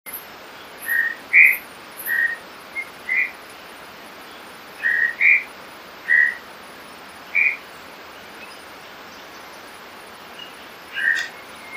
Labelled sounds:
Spot-breasted Antvireo (Dysithamnus stictothorax)
- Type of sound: song
- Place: Vila residencial usina GPS Copel, Antonina, Paraná, Brazil
- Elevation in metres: 130
- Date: 2017-11-08 14:17